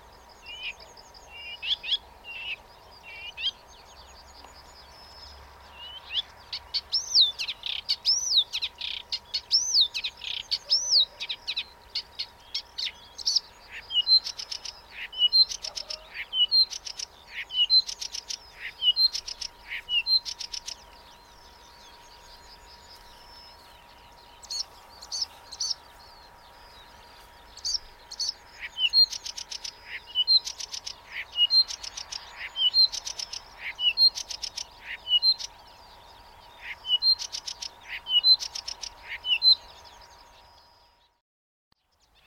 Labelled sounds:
Blyth's Reed Warbler (Acrocephalus dumetorum)
- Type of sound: song